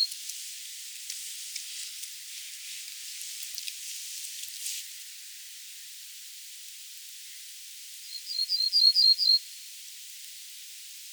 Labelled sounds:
Ortolan Bunting (Emberiza hortulana)
- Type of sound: song